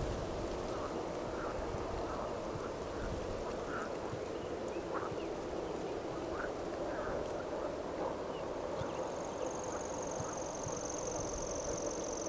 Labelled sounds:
Common Grasshopper Warbler (Locustella naevia)
- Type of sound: song